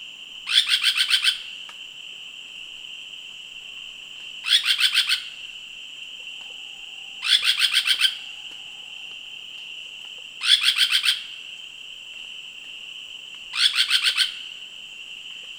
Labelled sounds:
Para Foliage-gleaner (Automolus paraensis)
- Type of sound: canto